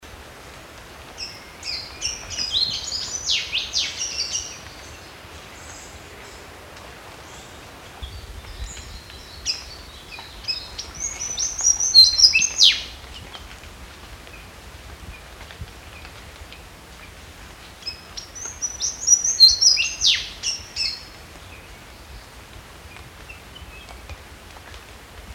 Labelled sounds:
Black Fantail (Rhipidura atra)
- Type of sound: song
- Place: Baily bridge, below Tari Gap, Southern Highlands, Papua New Guinea
- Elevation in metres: 2460
- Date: 2008-12-27 09:00
- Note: First 8 s natural, rest after playback.Tape ref. B 102-104, -115